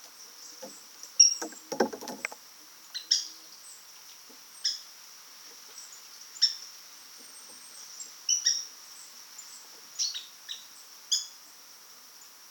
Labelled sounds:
Water Rail (Rallus aquaticus)